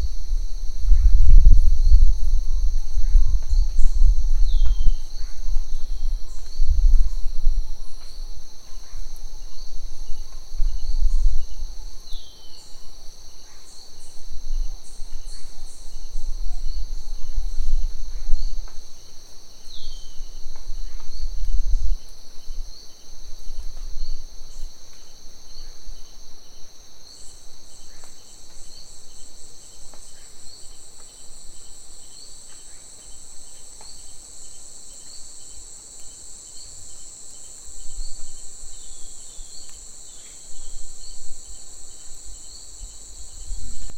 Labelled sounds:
Marbled Wood Quail (Odontophorus gujanensis)
- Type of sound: song